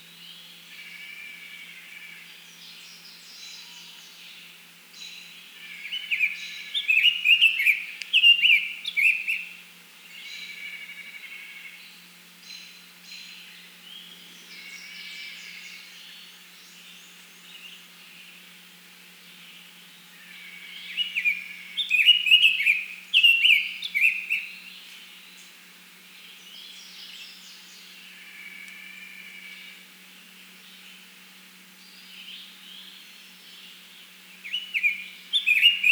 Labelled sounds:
Summer Tanager (Piranga rubra)
- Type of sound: song